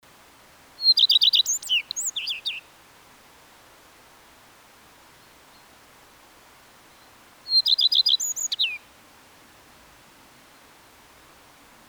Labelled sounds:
Common Redstart (Phoenicurus phoenicurus)
- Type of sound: song
- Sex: male
- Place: Karkonosze National Park (near Szklarska Poreba), jeleniogórski, Dolnoslaskie, Poland
- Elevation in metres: 1200
- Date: 2011-05-05 10:20